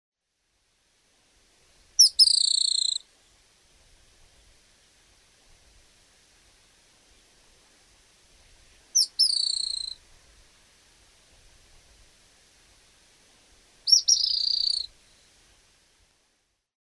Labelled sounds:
Straneck's Tyrannulet (Serpophaga griseicapilla)
- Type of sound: song
- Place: Bajos Submeridionales (laguna El Tigre)_Vera_Santa Fe, Argentina
- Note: See SACC comments. STRANECK R (2008) Una nueva especie de Serpophaga (Aves, Tyrannidae). Revista FAVE de Ciencias Veterinarias 6 (1-2):31-42